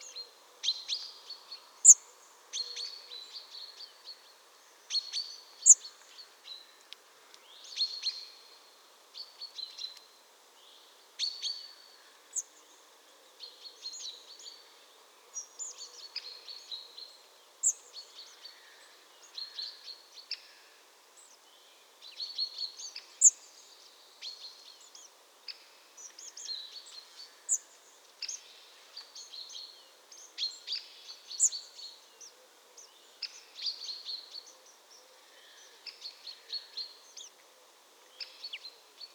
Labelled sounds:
Spotted Flycatcher (Muscicapa striata)
- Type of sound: call